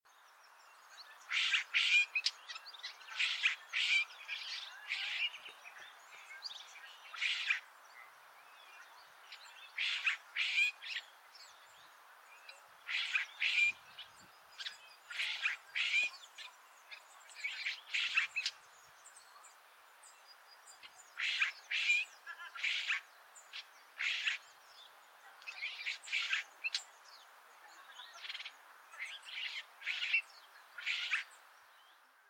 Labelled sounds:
Cape Sugarbird (Promerops cafer)
- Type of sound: song
- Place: Kirstenbosch Botanical Garden, Cape Town, Western Cape, South Africa
- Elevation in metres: 130
- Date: 2016-11-12 09:00